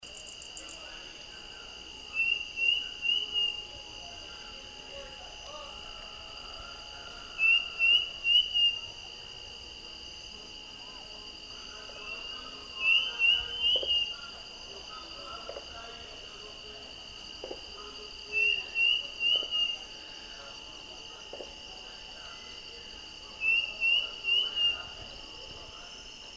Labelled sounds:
Striped Cuckoo (Tapera naevia)
- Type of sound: song
- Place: Estacao Ecologica de Jatai - Luis Antonio, Sao Paulo State, Brazil
- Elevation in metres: 625